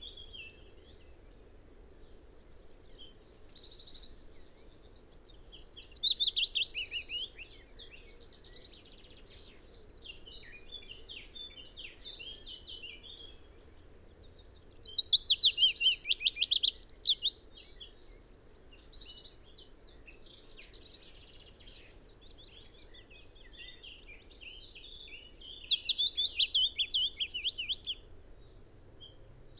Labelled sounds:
Willow Warbler (Phylloscopus trochilus)
- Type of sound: song